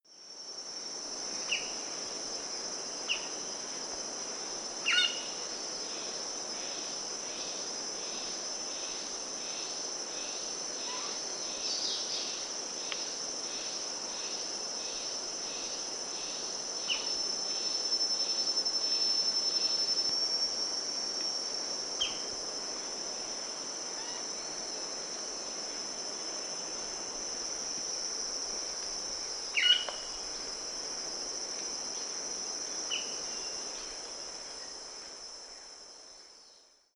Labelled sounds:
Checker-throated Woodpecker (Chrysophlegma mentale)
- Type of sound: call
- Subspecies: humii
- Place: Sarawak; Sri Aman Division, Batang Ai National Park, Lubang Baya field station, Malaysia
- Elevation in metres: 150
- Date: 2017-10-03 08:55
- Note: midstory of primary forest Field Number: SWK2017 JRS 118